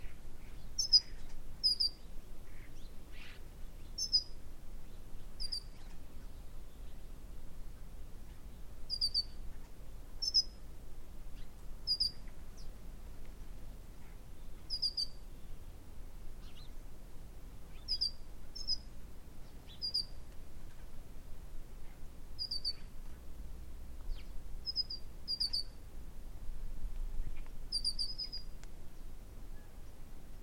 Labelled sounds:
Dunnock (Prunella modularis)
- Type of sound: call
- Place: Inishbofin, Galway, County Galway, Ireland
- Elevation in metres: 40
- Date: 2016-10-30 08:00